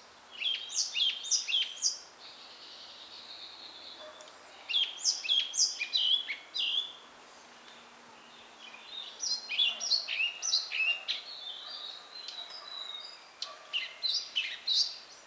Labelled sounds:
Atlas Pied Flycatcher (Ficedula speculigera)
- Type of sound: song